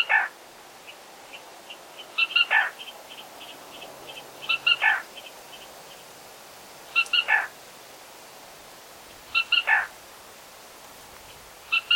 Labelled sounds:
Black Rail (Laterallus jamaicensis)
- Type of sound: song